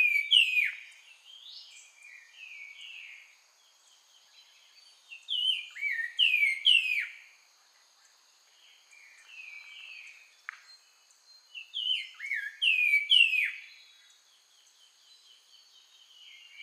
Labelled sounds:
Nava's Wren (Hylorchilus navai)